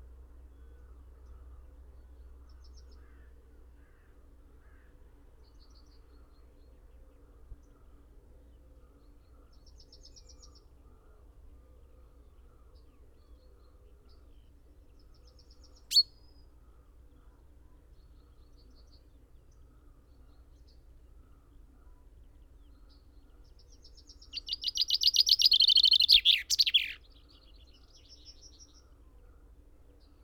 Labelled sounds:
Common Chaffinch (Fringilla coelebs)